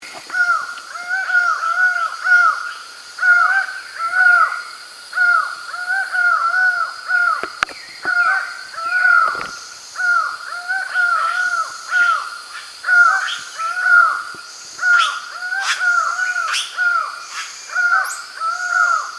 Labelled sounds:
Laughing Falcon (Herpetotheres cachinnans)
- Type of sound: call
- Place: Reserva Ecológica de Guapi Açu (REGUA), RJ, Brazil
- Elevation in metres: 30
- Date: 2017-09-13 08:00